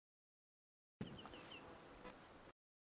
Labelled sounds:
Common Greenshank (Tringa nebularia)
- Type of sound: flight call
- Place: Tersefanou, Larnaca, Cyprus
- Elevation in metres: 50
- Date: 2019-09-09 08:30